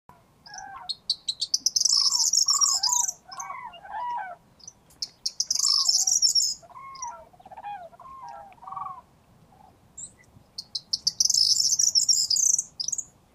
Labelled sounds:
Corn Bunting (Emberiza calandra)
- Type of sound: song
- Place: Dahme-Spreewald (near Heidesee), Brandenburg, Germany
- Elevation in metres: 40
- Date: 2015-02-25 14:55